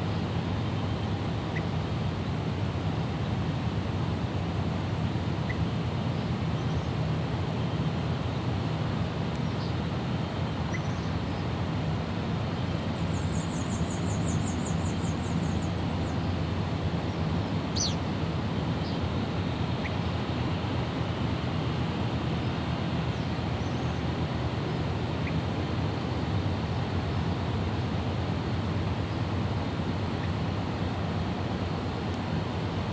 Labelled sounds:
Coopmans's Elaenia (Elaenia brachyptera)
- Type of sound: call